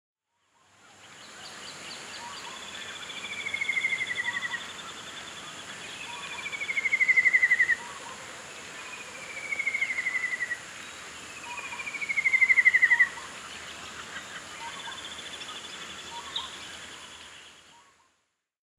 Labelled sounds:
Shining Flycatcher (Myiagra alecto)
- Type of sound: song
- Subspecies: wardelli
- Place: Bramston Beach, Cairns Regional, Queensland, Australia
- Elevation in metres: 0
- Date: 2020-01-22 08:00